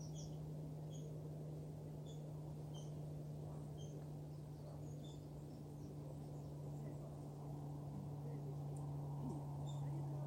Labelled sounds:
Eurasian Wren (Troglodytes troglodytes)
- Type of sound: call